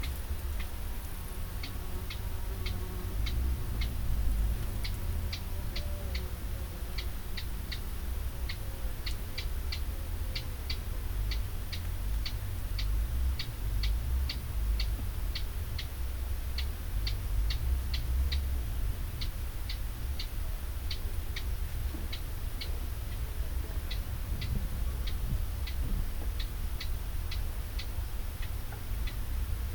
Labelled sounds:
Eastern Subalpine Warbler (Curruca cantillans)
- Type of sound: call
- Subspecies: cantillans
- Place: Atessa, Provincia di Chieti, Abruzzo, Italy
- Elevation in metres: 240
- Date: 2022-08-14 18:20